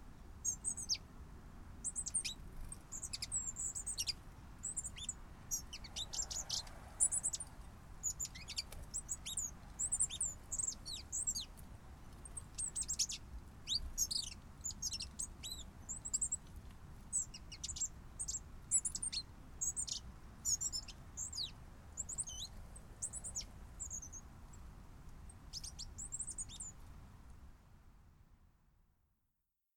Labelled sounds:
Goldcrest (Regulus regulus)